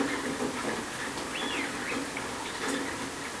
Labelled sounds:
Eurasian Wigeon (Mareca penelope)
- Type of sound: nocturnal flight call
- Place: Cuenca Alta del Manzanares (near Soto del Real), Madrid, Comunidad de Madrid, Spain
- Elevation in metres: 950
- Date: 2022-03-23 05:00